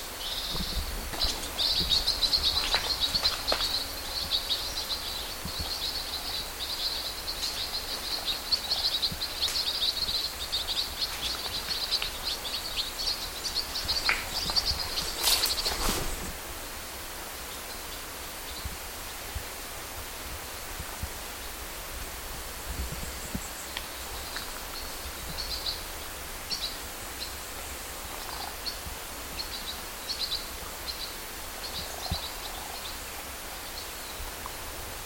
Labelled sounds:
Indonesian Serin (Chrysocorythus estherae)
- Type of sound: flight call